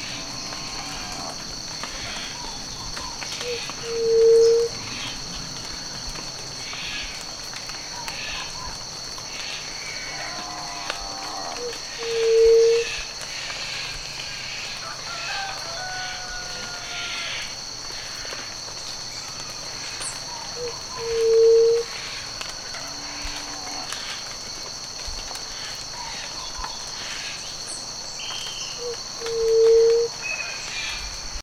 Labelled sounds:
White-tipped Dove (Leptotila verreauxi)
- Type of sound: song